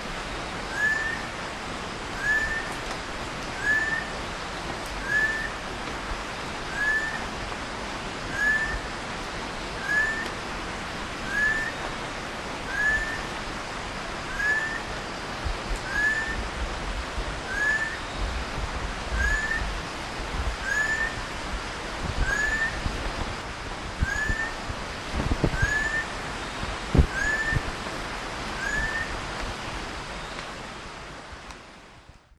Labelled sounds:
Rufous-collared Kingfisher (Actenoides concretus)
- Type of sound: song